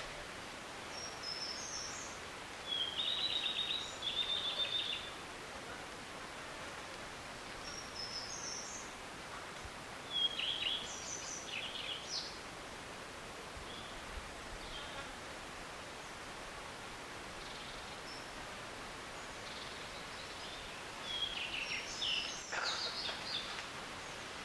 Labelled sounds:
Common Redstart (Phoenicurus phoenicurus)
- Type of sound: song